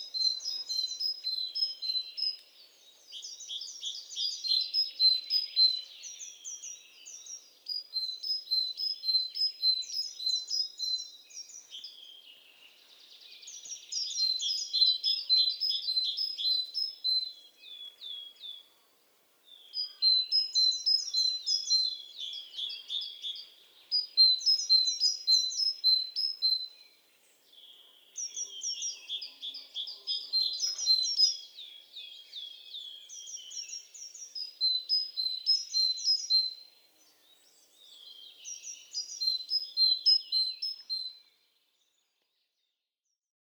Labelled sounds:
Great Tit (Parus major)
- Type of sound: song